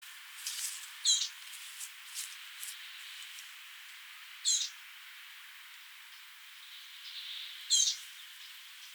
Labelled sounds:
Eurasian Blackcap (Sylvia atricapilla)
- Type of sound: call
- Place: Mława (near Mlawa), Mława County, Mazowieckie, Poland
- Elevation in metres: 150
- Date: 2013-08-02 09:00